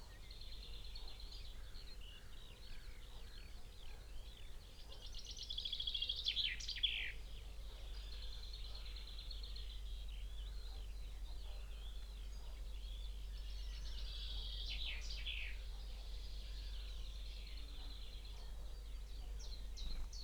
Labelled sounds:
Willow Warbler (Phylloscopus trochilus)